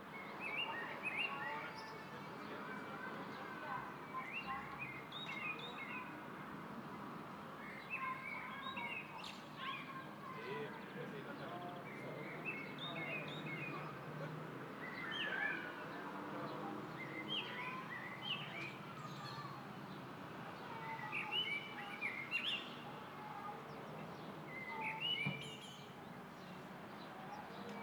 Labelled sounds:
Common Blackbird (Turdus merula)
- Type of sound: song